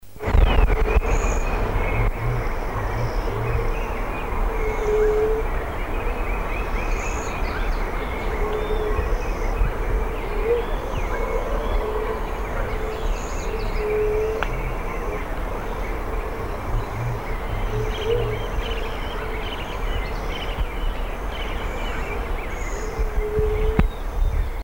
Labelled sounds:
Blue-billed Curassow (Crax alberti)
- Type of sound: song
- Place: Reserva Los Besotes_Vereda Los Besotes (Cerro Los Besotes), municipio Valledupar, Cesar, Colombia
- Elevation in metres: 370
- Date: 2001-05-27 07:00